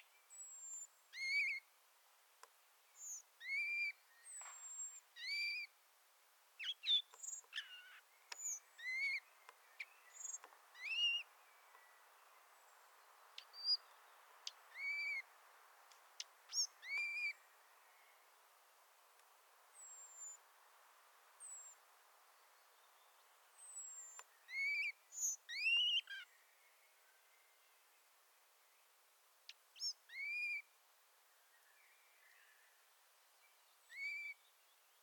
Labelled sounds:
Collared Flycatcher (Ficedula albicollis)
- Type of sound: song